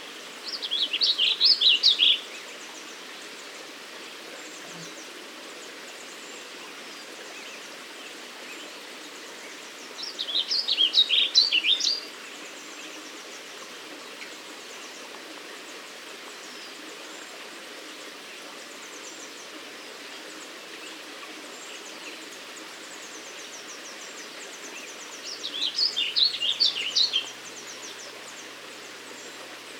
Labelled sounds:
Warbling Vireo (Vireo gilvus)
- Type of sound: song